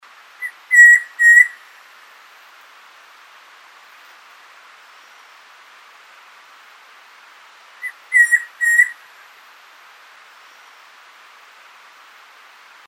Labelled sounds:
Yellow-breasted Antpitta (Grallaria flavotincta)
- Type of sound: song
- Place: RNA Las Tangaras, Choco, Colombia
- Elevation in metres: 1700
- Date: 2013-03-24